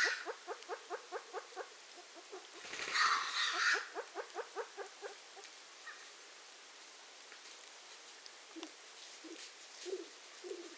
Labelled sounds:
Black Grouse (Lyrurus tetrix)